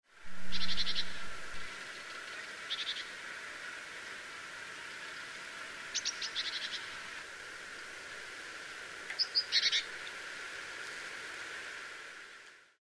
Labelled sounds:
Great Tit (Parus major)
- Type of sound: call
- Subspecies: aphrodite
- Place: Kantou, Limassol, Cyprus
- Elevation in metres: 190
- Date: 2013-09-02 17:16
- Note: Two birds foraging in dry scrub. Age and sex of the birds recorded unknown. Equipment used: Telinga Pro7 Stereo Dat Mic, Sound devices 702